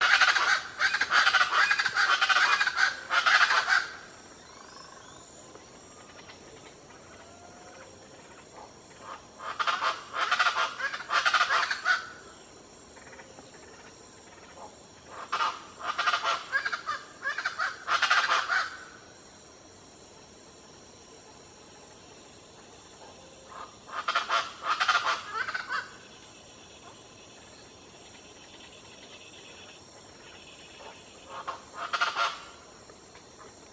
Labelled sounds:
Speckled Chachalaca (Ortalis guttata)
- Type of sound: song
- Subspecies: guttata
- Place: Vda/ Zarzal, Mocoa, Putumayo, Colombia
- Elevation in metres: 800
- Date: 2016-01-27 17:30